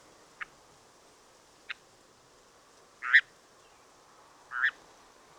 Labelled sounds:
European Nightjar (Caprimulgus europaeus)
- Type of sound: call, flight call
- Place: Rochefort-en-Yvelines, Yvelines, Île-de-France, France
- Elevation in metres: 110
- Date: 2020-05-16 21:00